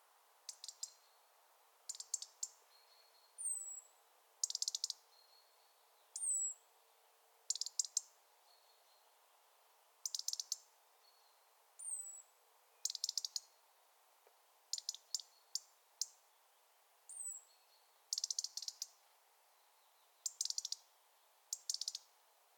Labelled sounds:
European Robin (Erithacus rubecula)
- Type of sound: alarm call
- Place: Holmsjöarna, Borlänge, Sweden
- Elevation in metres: 110
- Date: 2015-07-14 06:31
- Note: Two types of warning calls